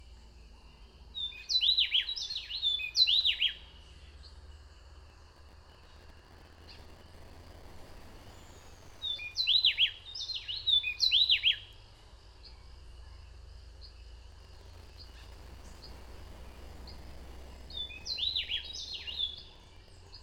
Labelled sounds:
Rufous-breasted Wren (Pheugopedius rutilus)
- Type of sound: song
- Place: Asociación Ambiental Finca Cántaros, Costa Rica
- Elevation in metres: 1200
- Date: 2022-04-29 10:00